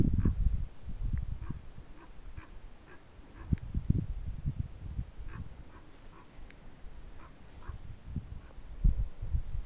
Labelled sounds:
Northern Raven (Corvus corax)
- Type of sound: song
- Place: San Massimo, Province of Campobasso, Molise, Italy
- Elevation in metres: 1600
- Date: 2023-03-22 11:00